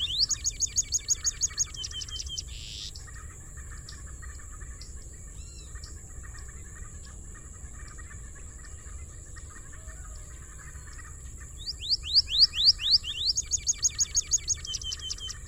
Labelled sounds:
Morelet's Seedeater (Sporophila morelleti)
- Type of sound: song